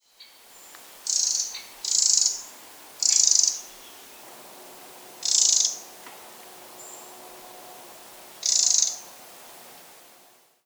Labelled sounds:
Eurasian Wren (Troglodytes troglodytes)
- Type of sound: alarm call
- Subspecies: troglodytes
- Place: Koigi, Saaremaa Parish, Saare maakond, Estonia
- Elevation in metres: 20
- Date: 2020-08-14 07:00
- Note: NR, HPF, intervals shortened